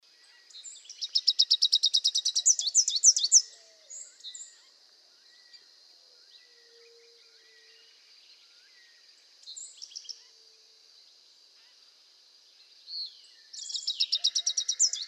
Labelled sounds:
Rufous-capped Warbler (Basileuterus rufifrons)
- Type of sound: song
- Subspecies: caudatus
- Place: Road to Santa Rosa at km 243 on Hwy 16, Sonora, Mexico
- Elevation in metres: 800
- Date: 2018-07-29 08:03
- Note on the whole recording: interval shortened at 1:12 by 16 seconds and 1:21 by 10 seconds; 1st of two recordings (2nd is XC451134), this one natural vocalizations; singing from low in shrubbery